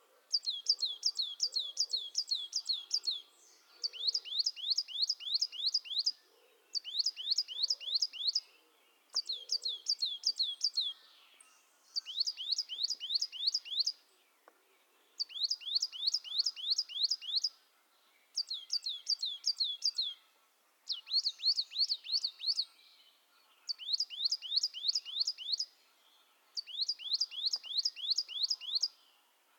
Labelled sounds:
Coal Tit (Periparus ater)
- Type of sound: song
- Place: Askö, Västerås, Sweden
- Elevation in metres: 10
- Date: 2016-04-03 05:46